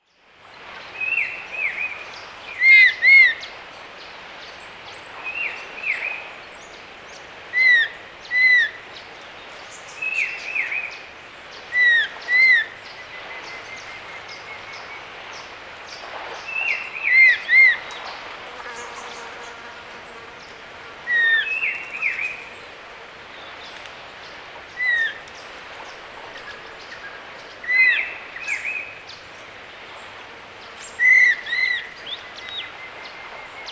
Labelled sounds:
Dusky Robin (Melanodryas vittata)
- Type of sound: call, song
- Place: South Bruny, Tasmania, Australia
- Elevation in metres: 0
- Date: 2014-11-20 07:30